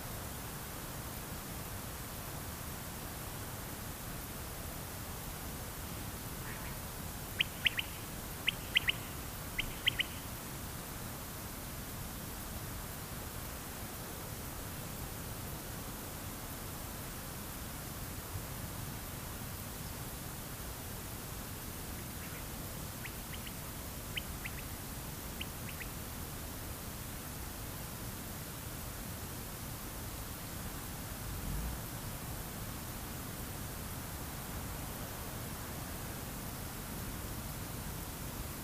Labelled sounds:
Common Quail (Coturnix coturnix)